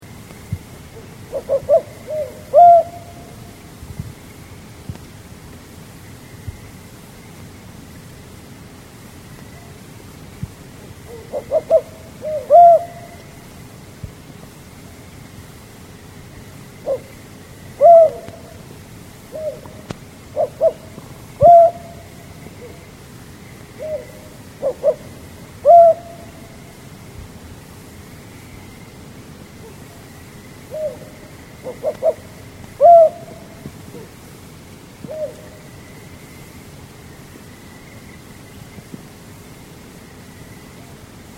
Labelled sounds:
Rufous-banded Owl (Strix albitarsis)
- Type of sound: song
- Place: Corani low, Cochabamba, Bolivia
- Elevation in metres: 2500
- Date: 1992-08-29
- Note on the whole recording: Two birds. From inside my tent. At dawn